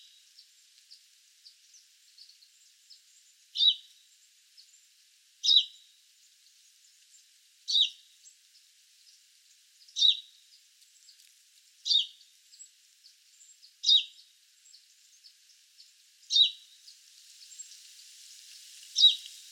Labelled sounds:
Painted Whitestart (Myioborus pictus)
- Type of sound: dawn calling